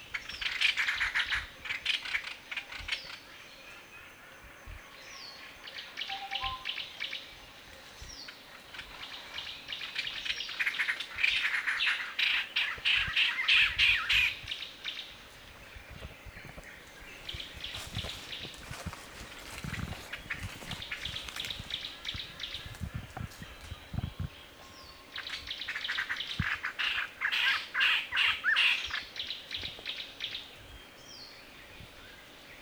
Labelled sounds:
Placid Greenbul (Phyllastrephus placidus)